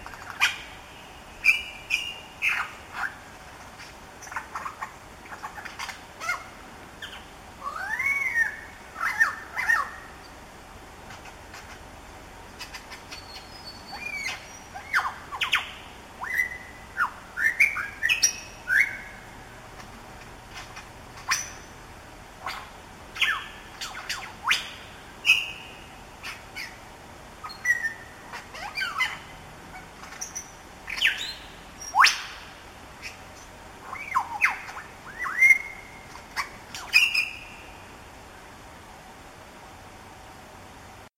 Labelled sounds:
Superb Lyrebird (Menura novaehollandiae)
- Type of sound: song